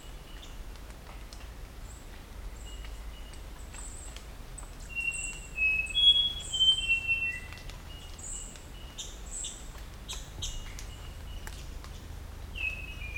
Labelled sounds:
Lesser Ground Robin (Amalocichla incerta)
- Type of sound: song